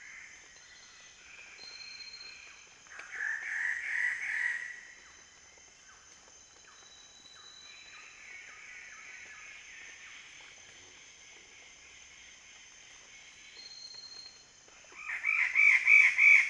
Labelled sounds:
Standardwing (Semioptera wallacii)
- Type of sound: song